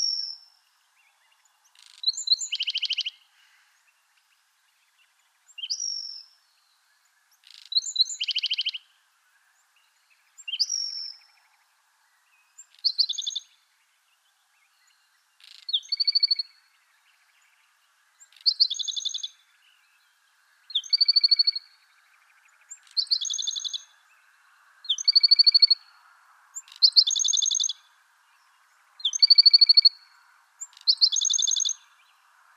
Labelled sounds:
Black-throated Sparrow (Amphispiza bilineata)
- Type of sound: dawn song